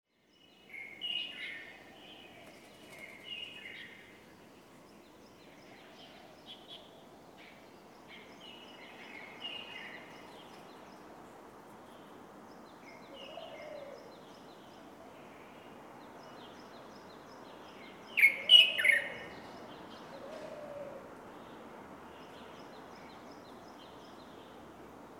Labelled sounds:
Light-vented Bulbul (Pycnonotus sinensis)
- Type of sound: song
- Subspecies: sinensis
- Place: Tianlin Community, Shanghai, China
- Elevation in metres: 10
- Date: 2021-05-05 06:00